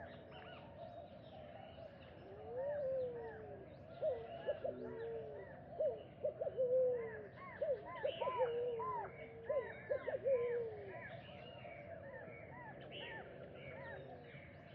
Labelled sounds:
Red-billed Pigeon (Patagioenas flavirostris)
- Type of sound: call, song
- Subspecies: restricta
- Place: Los Hornos, Cajeme, Sonora, Mexico
- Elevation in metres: 40
- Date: 2018-07-18 06:25
- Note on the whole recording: deep coos are barely audible (not sure if these are a "call" or part of the song)